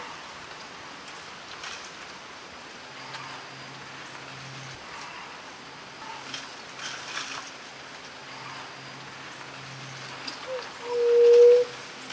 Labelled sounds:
White-tipped Dove (Leptotila verreauxi)
- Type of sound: song